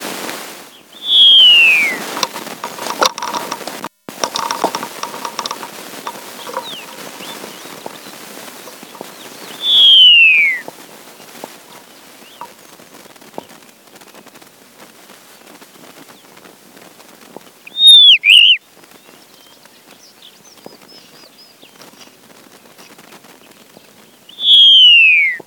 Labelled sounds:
Karoo Long-billed Lark (Certhilauda subcoronata)
- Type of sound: song
- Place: Neus se Berg, Kleinbegin, Groblershoop, Northern Cape, South Africa
- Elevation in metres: 950
- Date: 2018-01-25 09:00
- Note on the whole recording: Male displaying